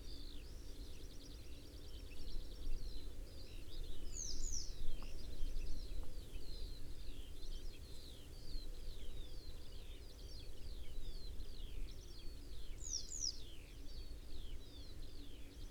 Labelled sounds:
Western Yellow Wagtail (Motacilla flava)